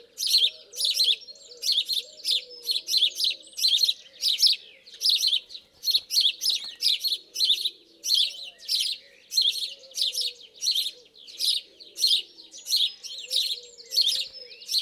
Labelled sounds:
House Sparrow (Passer domesticus)
- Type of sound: call